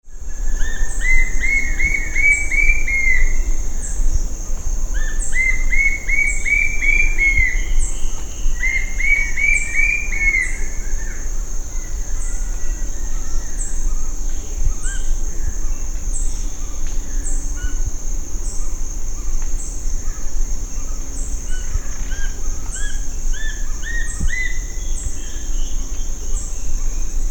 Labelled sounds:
Citron-bellied Attila (Attila citriniventris)
- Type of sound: song
- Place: Allpahuayo-Mishana Reserve, Loreto, Peru
- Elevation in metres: 120
- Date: 2008-12-23 7:35